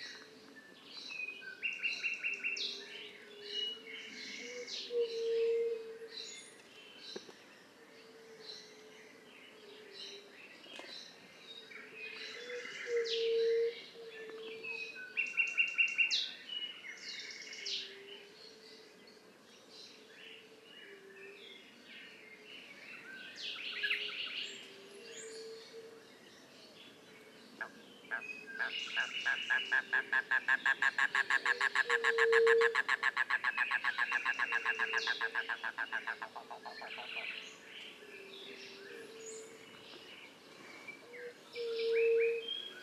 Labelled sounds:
Mangrove Cuckoo (Coccyzus minor)
- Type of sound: call